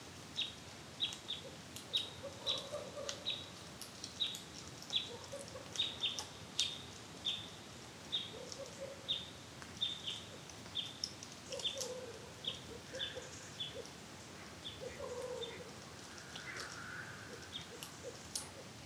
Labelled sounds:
Parrot Crossbill (Loxia pytyopsittacus)
- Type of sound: flight call
- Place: Kåddis, Umeå, Västerbottens län, Sweden
- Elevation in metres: 60
- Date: 2022-07-29 05:00